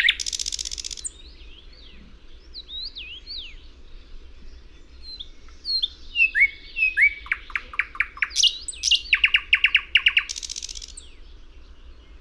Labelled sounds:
Thrush Nightingale (Luscinia luscinia)
- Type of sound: song